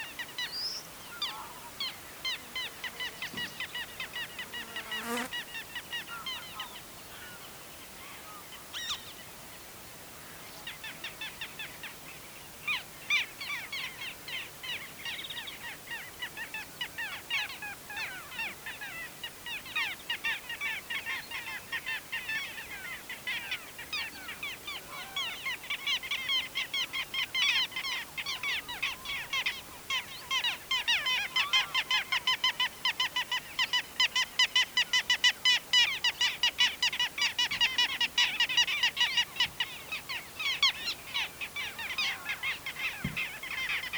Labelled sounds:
Little Gull (Hydrocoloeus minutus)